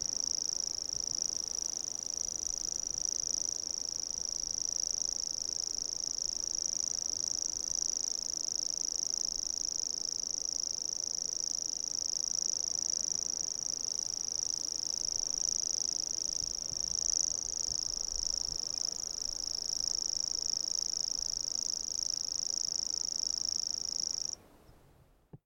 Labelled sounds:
Common Grasshopper Warbler (Locustella naevia)
- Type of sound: song